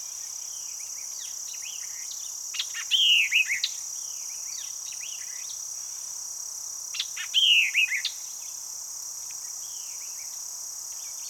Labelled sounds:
White-eyed Vireo (Vireo griseus)
- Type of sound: song